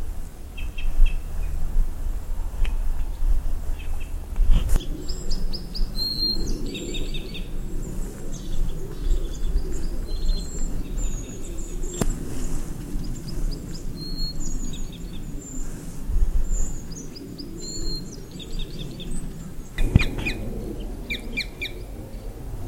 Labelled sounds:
Red Crossbill (Loxia curvirostra)